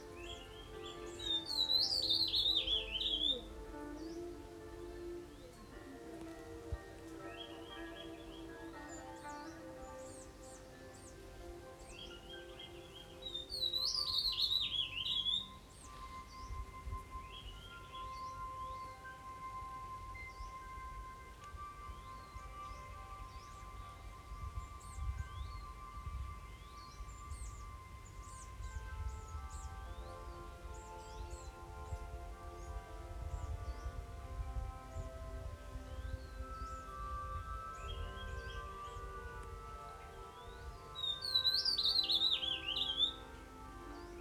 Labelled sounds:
Chinese Cupwing (Pnoepyga mutica)
- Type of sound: song
- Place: Wawu Shan (summit), Sichuan, China
- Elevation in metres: 1700
- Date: 2022-06-08 15:40